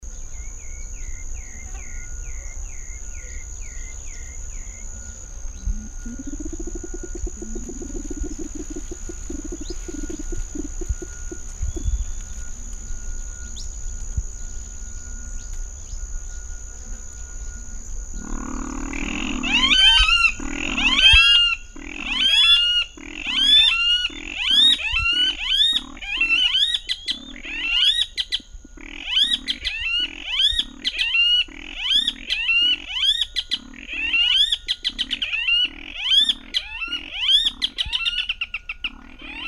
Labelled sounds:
Blackish Rail (Pardirallus nigricans)
- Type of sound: call, song
- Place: Belo Oriente, Belo Oriente, Minas Gerais, Brazil
- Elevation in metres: 260
- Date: 2015-07-04 11:00